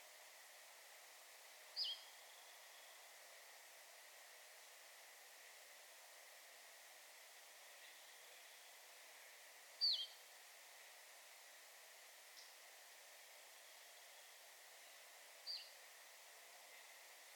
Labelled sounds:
Ortolan Bunting (Emberiza hortulana)
- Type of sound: nocturnal flight call
- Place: Coulaines, Sarthe, Pays de la Loire, France
- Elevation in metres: 50
- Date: 2020-08-24 03:30